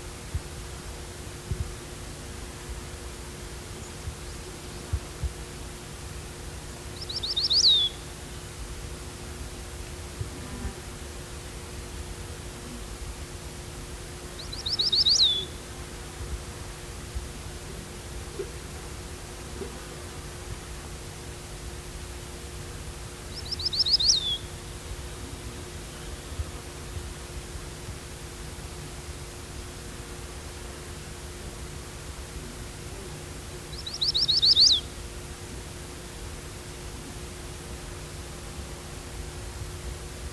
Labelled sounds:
Plumbeous Sierra Finch (Geospizopsis unicolor)
- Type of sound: call